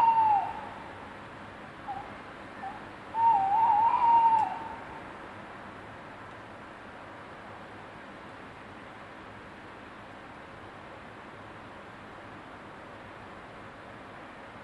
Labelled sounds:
Tawny Owl (Strix aluco)